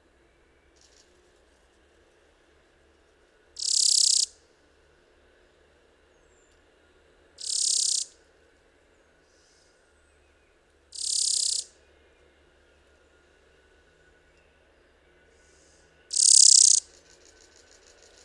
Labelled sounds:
Crescent-chested Warbler (Oreothlypis superciliosa)
- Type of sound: song